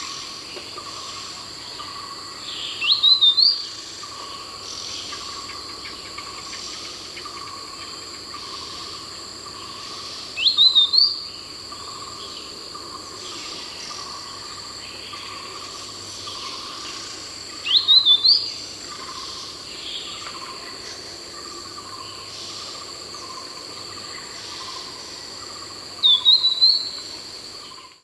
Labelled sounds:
Grey-headed Canary-flycatcher (Culicicapa ceylonensis)
- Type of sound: song